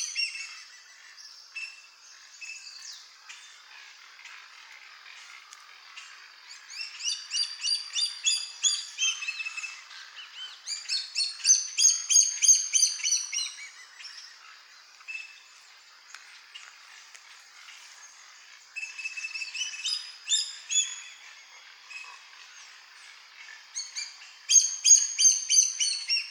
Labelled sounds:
Common Black Hawk (Buteogallus anthracinus)
- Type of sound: song